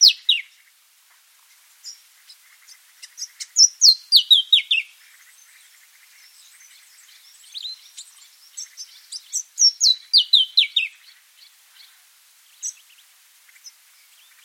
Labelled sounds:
Grey Sunbird (Cyanomitra veroxii)